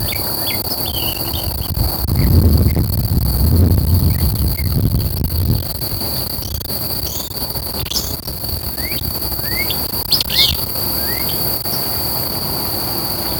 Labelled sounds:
Willow Flycatcher (Empidonax traillii)
- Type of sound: call, song, "creet", trills
- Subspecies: traillii
- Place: 3 (near Bossier City), Caddo Parish, Louisiana- Cane's landing, United States
- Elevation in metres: 50
- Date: 2014-06-21 09:18